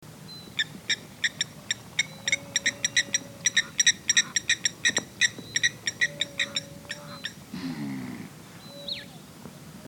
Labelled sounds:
Blacksmith Lapwing (Vanellus armatus)
- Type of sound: call
- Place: Benfontijn Gamereserve, Lejweleputswa, Free State, South Africa
- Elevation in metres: 1200
- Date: 2013-01-18
- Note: At second 7 blue wildebeest